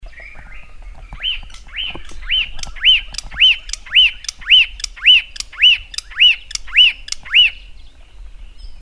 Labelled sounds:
Black-backed Puffback (Dryoscopus cubla)
- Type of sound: call
- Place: Mpala Safari Lodge, South Africa
- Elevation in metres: 360
- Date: 2018-11-11 06:00